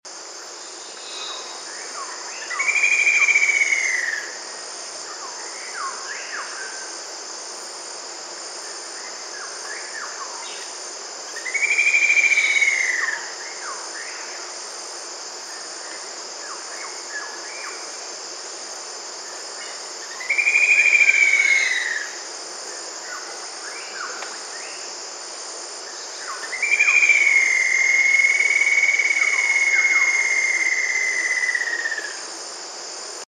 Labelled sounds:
Yellow-billed Kingfisher (Syma torotoro)
- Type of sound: song
- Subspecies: torotoro
- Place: North Salawati, Raja Ampat, West Papua, Indonesia
- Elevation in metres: 60
- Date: 2013-08-01 06:45